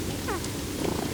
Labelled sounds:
Ruff (Calidris pugnax)
- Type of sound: call, flight call
- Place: Moëze, Charente-Maritime, Nouvelle-Aquitaine, France
- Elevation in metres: 0
- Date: 2018-02-04 08:30